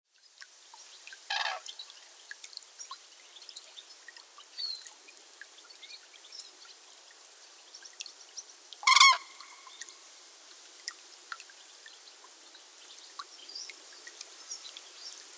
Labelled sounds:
Common Crane (Grus grus)
- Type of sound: flight call
- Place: Lümanda vald, Saaremaa, Estonia
- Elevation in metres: 0
- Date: 2017-08-20 17:50
- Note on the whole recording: Flying overhead. Recorded from webcam Beaver (Kobras), Lümanda vald, Saaremaa, Estonia